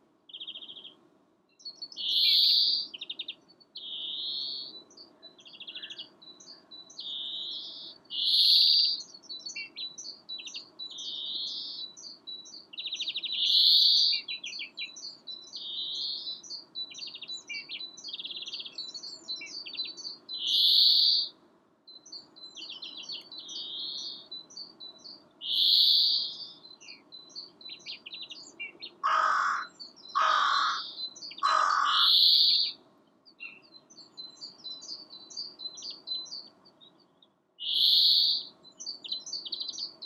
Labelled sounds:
European Greenfinch (Chloris chloris)
- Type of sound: song